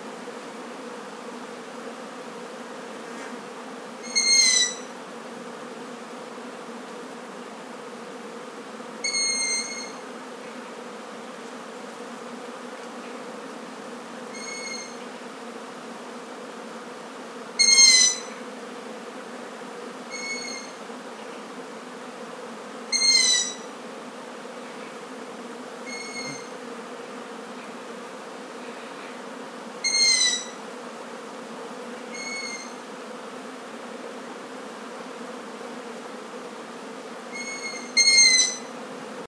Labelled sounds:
Long-eared Owl (Asio otus)
- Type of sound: call